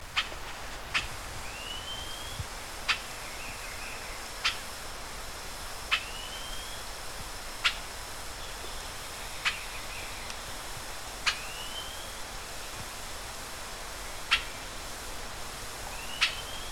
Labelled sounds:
Diademed Tanager (Stephanophorus diadematus)
- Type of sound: call
- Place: Algulhas Negras road, Rio de Janeiro, Brazil
- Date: 2004-07-30 17:00
- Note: ID certainty 100%. (Archiv. tape 328 side A track 36 seq. A)